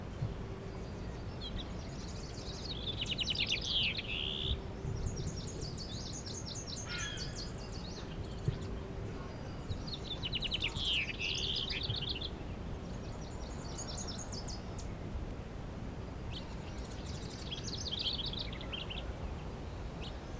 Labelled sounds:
House Finch (Haemorhous mexicanus)
- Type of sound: song
- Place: Great Falls, Cascade County, Montana, United States
- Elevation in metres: 1000
- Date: 2016-06-03 14:08